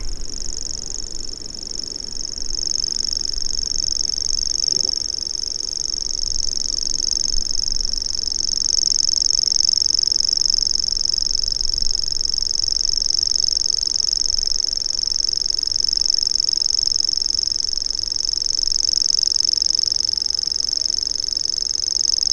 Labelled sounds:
Common Grasshopper Warbler (Locustella naevia)
- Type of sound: song